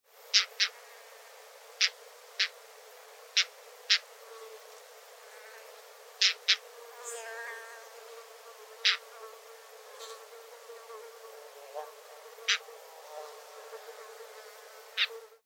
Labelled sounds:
Western Black-eared Wheatear (Oenanthe hispanica)
- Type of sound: call
- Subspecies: hispanica
- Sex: male
- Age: adult
- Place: Aguaviva de la Vega, Soria, Castilla y León, Spain
- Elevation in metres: 950
- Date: 2020-08-08 08:30